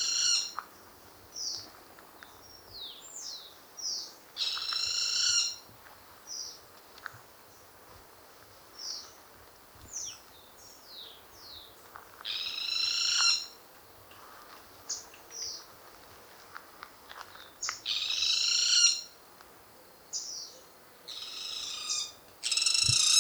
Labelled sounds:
Boat-billed Flycatcher (Megarynchus pitangua)
- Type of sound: call